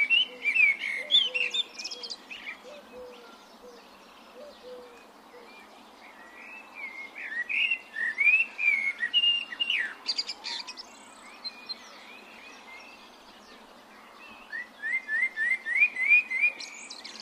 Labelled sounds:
Common Blackbird (Turdus merula)
- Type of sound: song